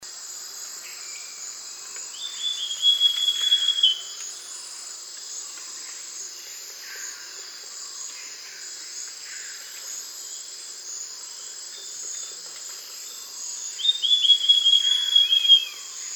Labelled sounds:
Amazonian Grosbeak (Cyanoloxia rothschildii)
- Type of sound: song
- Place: 10km southeast of Borba, AM, Brazil
- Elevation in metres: 40
- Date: 2004-08-14 06:46